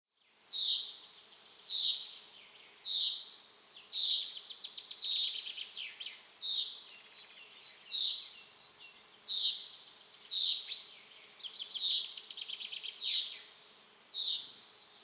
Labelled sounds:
Common Chaffinch (Fringilla coelebs)
- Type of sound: call
- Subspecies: transcaspia
- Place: Darkesh, Maneh Va Samalqan, North Khorasan Province, Iran
- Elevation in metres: 1800
- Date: 2022-04-29 18:00
- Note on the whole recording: High-pass filtered. ls-5 + clippy em272